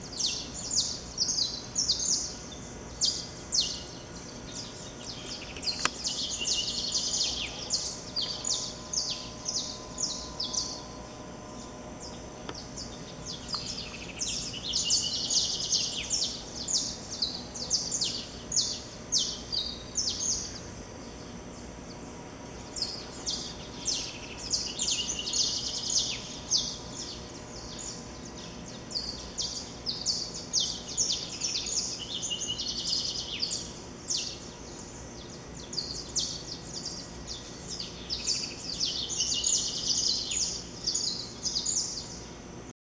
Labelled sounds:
Saffron Finch (Sicalis flaveola)